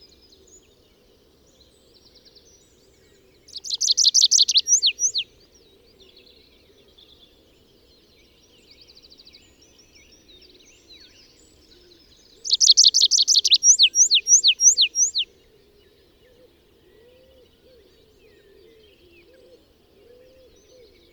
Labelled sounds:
Tree Pipit (Anthus trivialis)
- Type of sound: song